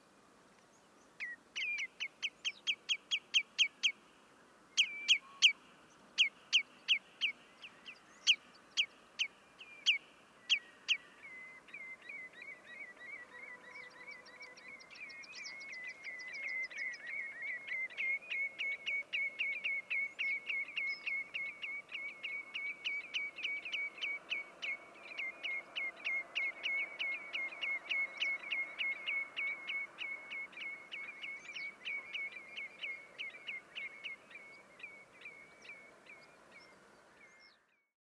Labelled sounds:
Common Redshank (Tringa totanus)